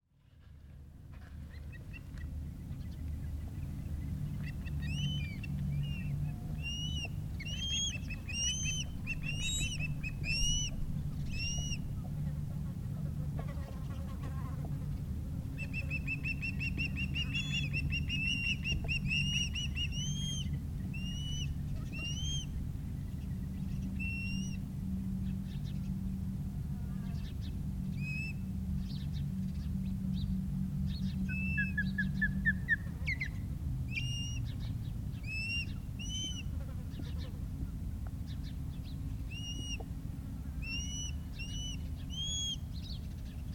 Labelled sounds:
Western Osprey (Pandion haliaetus)
- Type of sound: begging call, call
- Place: Bhalghelam Island, United Arab Emirates
- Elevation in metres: 0
- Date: 2021-04-03 11:00